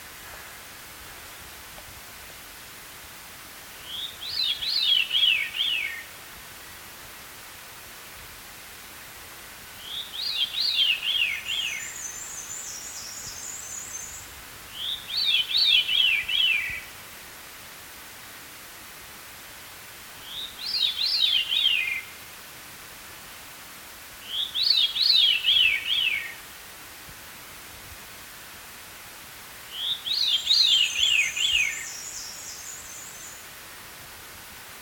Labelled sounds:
Veery (Catharus fuscescens)
- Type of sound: song